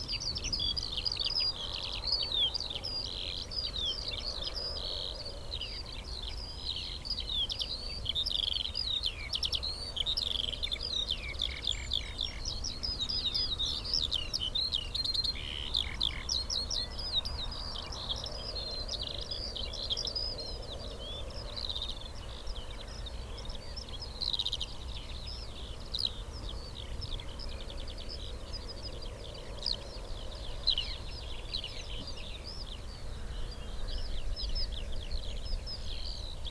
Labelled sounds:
Eurasian Skylark (Alauda arvensis)
- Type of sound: song